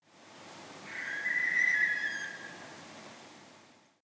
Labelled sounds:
Western Barn Owl (Tyto alba)
- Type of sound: call
- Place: Cordes-sur-Ciel, Tarn, Occitanie, France
- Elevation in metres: 280
- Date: 2020-05-20 00:25